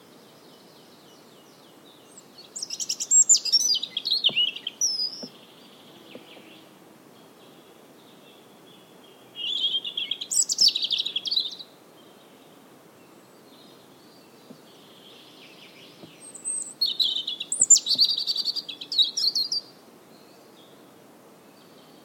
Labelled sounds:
European Robin (Erithacus rubecula)
- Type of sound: song